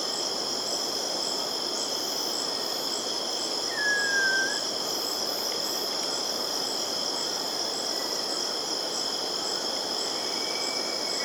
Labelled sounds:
Blyth's Frogmouth (Batrachostomus affinis)
- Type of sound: call